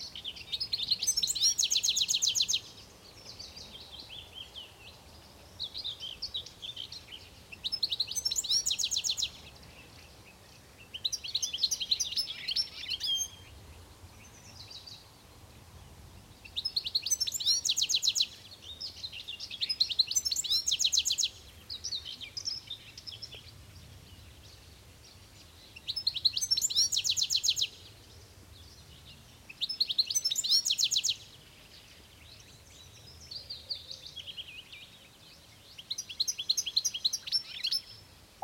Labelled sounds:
European Goldfinch (Carduelis carduelis)
- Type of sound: song